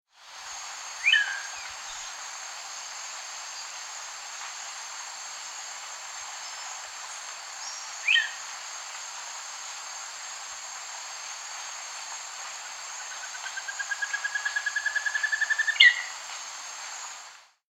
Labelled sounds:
Greyish Mourner (Rhytipterna simplex)
- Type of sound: call, song
- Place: ACTS Explornapo, Loreto, Peru
- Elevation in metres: 120
- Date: 2010-07-24 8:30